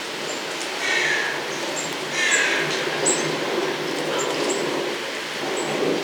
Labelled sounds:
Eurasian Blue Tit (Cyanistes caeruleus)
- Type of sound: flight call
- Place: Place du Théâtre - Marche Saint-Romain (near Sèvres), Hauts-de-Seine, Île-de-France, France
- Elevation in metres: 50
- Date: 2019-07-27 07:00